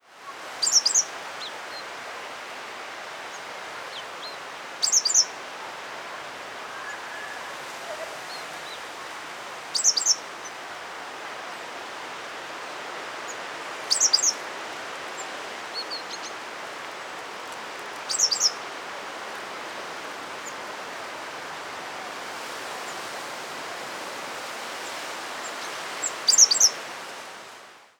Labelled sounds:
Great Tit (Parus major)
- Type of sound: call
- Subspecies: excelsus
- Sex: male
- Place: Centre de Camping, Ain Soltane, Ghardimaou, Gouvernorat de Jendouba, Tunisia
- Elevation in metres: 750
- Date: 2016-02-23 11:55